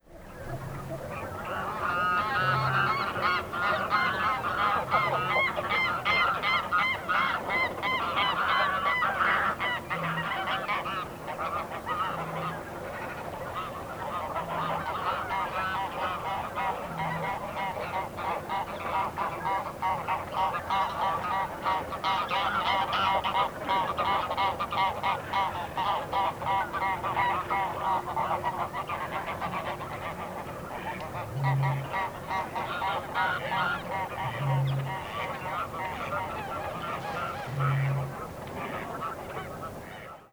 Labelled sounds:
Greylag Goose (Anser anser)
- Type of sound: call, flight call
- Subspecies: anser
- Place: Saare / Lyckholm, Lääne-Nigula Parish, Lääne maakond, Estonia
- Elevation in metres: 0
- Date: 2020-04-21 20:30
- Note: A noisy flock near the Cormorant colony